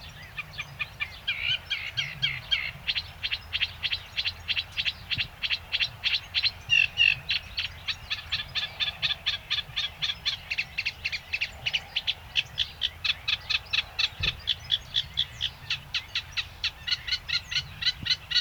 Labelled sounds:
Eurasian Reed Warbler (Acrocephalus scirpaceus)
- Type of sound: song